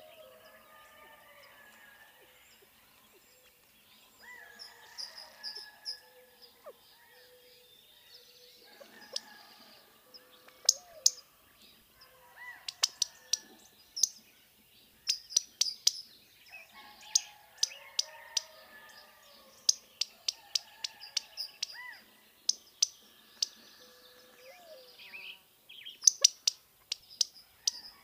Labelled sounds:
California Quail (Callipepla californica)